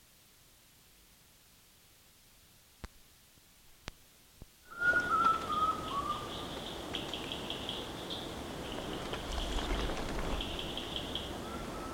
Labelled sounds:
Rufous-bellied Nighthawk (Lurocalis rufiventris)
- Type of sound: song
- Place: Huila, San Agustín, Reserva Los Yalcones, Cerca a la casa de la Reserva, Colombia
- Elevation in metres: 2500
- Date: 2005-08-18 5:39